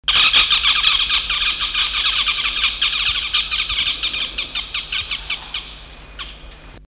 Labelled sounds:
Ochre-marked Parakeet (Pyrrhura cruentata)
- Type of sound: flight call
- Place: Linhares, Esperito Santo, Brazil
- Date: 1993-08-18